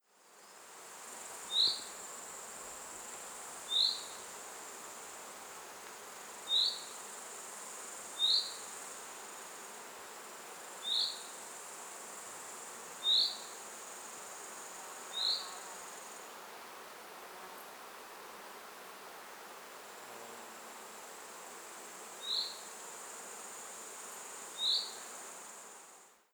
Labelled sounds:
Common Chaffinch (Fringilla coelebs)
- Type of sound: call
- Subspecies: coelebs
- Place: Saint-Julien-en-Beauchêne, Hautes-Alpes, Provence-Alpes-Côte d'Azur, France
- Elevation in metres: 1400
- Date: 2015-07-17 20:30
- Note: Same bird as XC262275. Also Tettigonia cantans and Pholidoptera griseoaptera bushcrickets in the background. High-pass filter (1000Hz, 6dB)